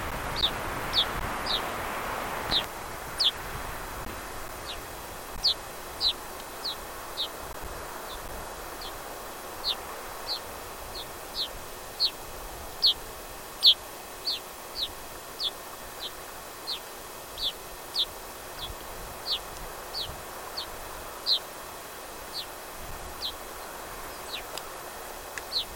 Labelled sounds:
Brandt's Mountain Finch (Leucosticte brandti)
- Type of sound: call